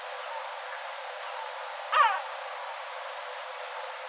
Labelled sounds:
Yellow-legged Gull (Larus michahellis)
- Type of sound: call, flight call
- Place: Genova, Città Metropolitana di Genova, Liguria, Italy
- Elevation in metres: 10
- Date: 2020-11-07 00:37